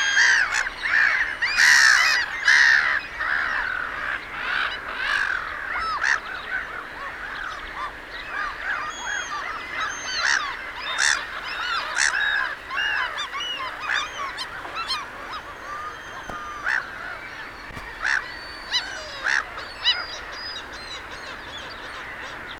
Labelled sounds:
Common Gull (Larus canus)
- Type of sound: call